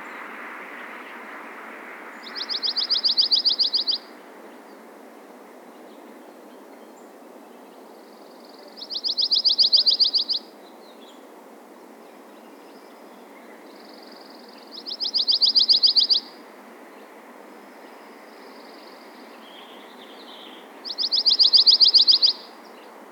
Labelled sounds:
Dark-eyed Junco (Junco hyemalis)
- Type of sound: song